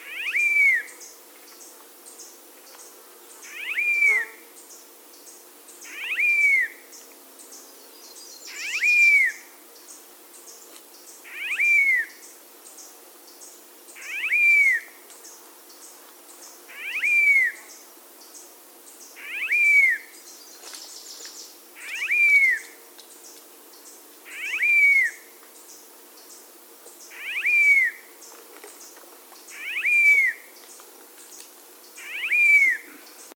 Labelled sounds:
Chestnut-sided Shrike-Vireo (Vireolanius melitophrys)
- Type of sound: song